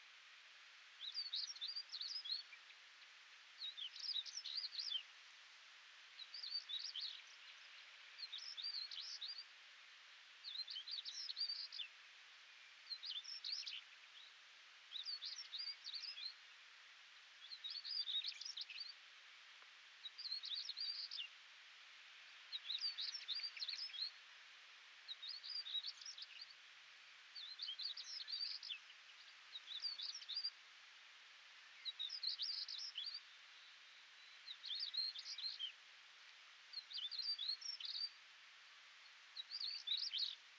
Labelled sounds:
European Stonechat (Saxicola rubicola)
- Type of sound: song